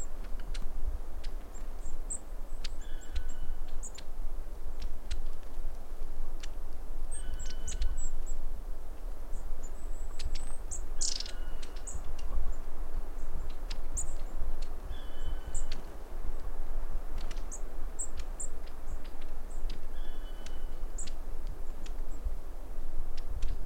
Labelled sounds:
Long-tailed Tit (Aegithalos caudatus)
- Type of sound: call